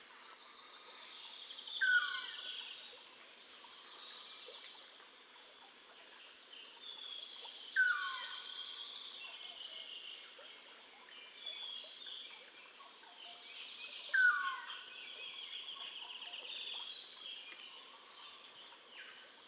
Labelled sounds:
Red-breasted Coua (Coua serriana)
- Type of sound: song